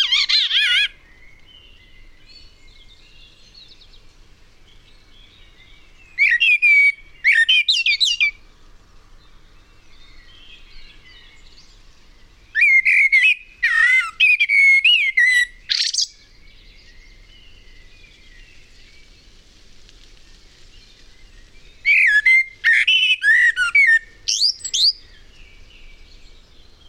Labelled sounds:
Common Blackbird (Turdus merula)
- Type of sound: song